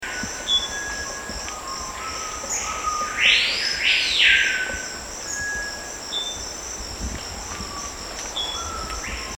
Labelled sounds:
Fiery-capped Manakin (Machaeropterus pyrocephalus)
- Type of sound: call
- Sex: male
- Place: Canutama, Amazonas, Brazil
- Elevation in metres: 90
- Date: 2018-07-08 07:30